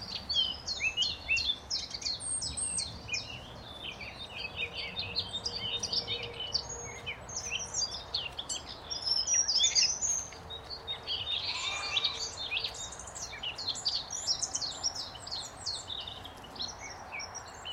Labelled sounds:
Eurasian Blackcap (Sylvia atricapilla)
- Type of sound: song